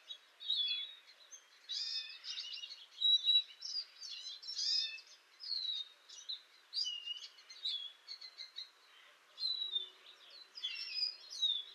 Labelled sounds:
Lesser Goldfinch (Spinus psaltria)
- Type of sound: song